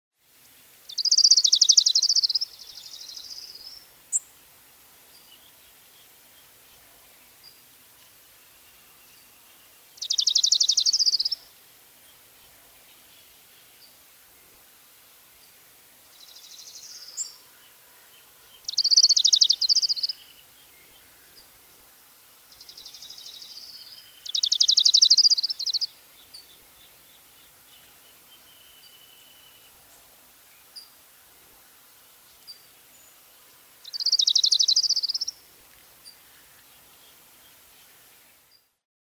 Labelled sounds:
Orange-crowned Warbler (Leiothlypis celata)
- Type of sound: flight call, song
- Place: Pamo Valley, Ramona, San Diego County, California, United States
- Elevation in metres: 300
- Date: 2021-04-08 06:54
- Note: it made two flight-type calls